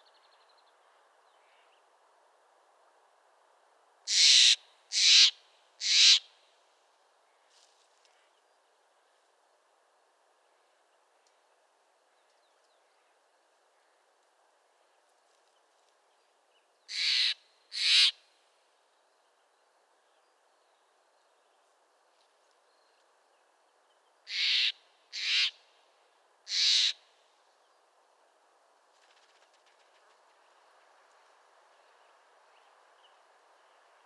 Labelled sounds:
Steller's Jay (Cyanocitta stelleri)
- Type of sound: call